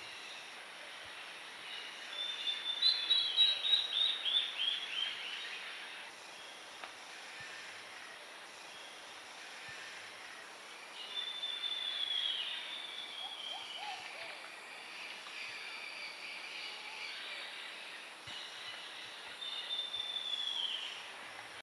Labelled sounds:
Southern Chestnut-tailed Antbird (Sciaphylax hemimelaena)
- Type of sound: song